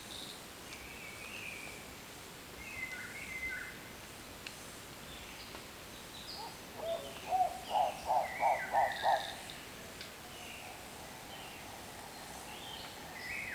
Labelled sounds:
Livingstone's Turaco (Tauraco livingstonii)
- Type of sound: song